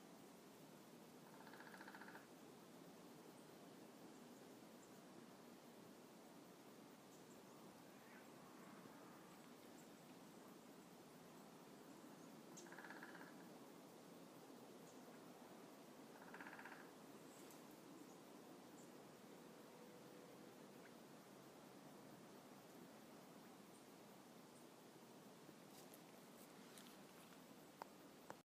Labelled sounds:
Downy Woodpecker (Dryobates pubescens)
- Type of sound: drumming